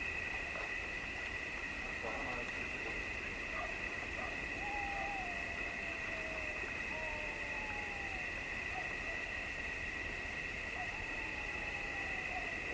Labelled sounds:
Fea's Petrel (Pterodroma feae)